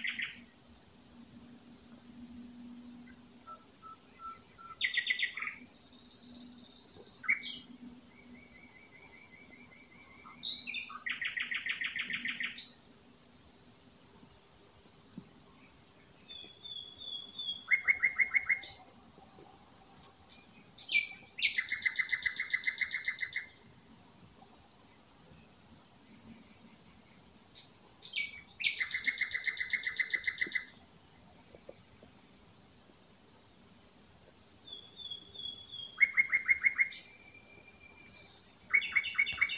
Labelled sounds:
Thrush Nightingale (Luscinia luscinia)
- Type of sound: song